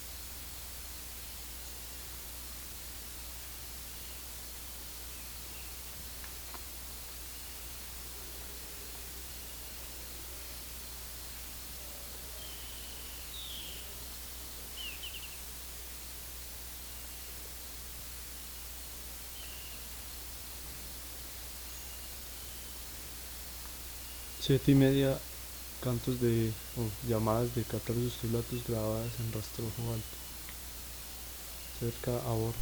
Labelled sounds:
Swainson's Thrush (Catharus ustulatus)